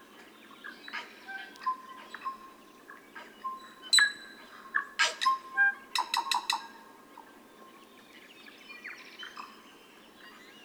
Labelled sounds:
Tui (Prosthemadera novaeseelandiae)
- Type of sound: song